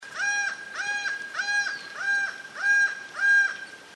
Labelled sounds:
Laughing Falcon (Herpetotheres cachinnans)